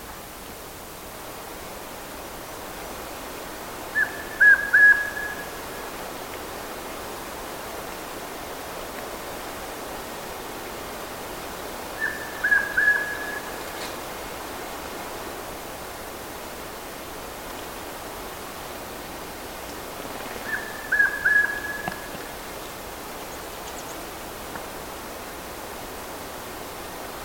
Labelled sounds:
Tawny Antpitta (Grallaria quitensis)